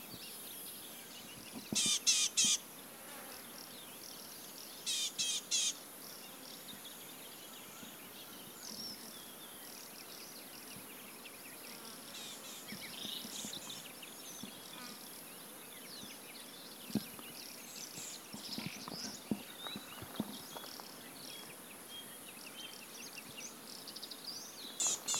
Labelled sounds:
Rattling Cisticola (Cisticola chiniana)
- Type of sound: call